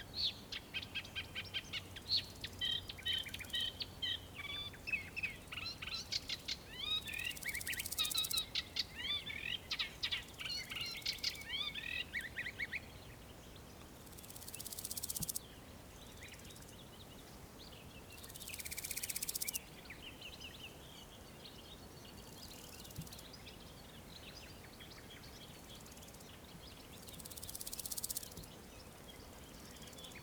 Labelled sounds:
African Reed Warbler (Acrocephalus baeticatus)
- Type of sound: song